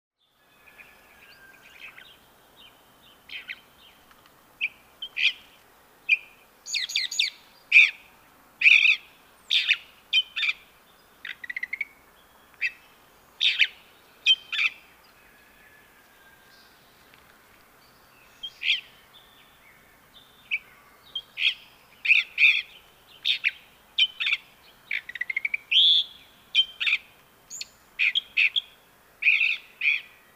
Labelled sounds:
California Thrasher (Toxostoma redivivum)
- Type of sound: song
- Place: Monument Rd and nearby trails, Tijuana River Valley, San Diego, California, United States
- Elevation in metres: 10
- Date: 2019-08-11 07:21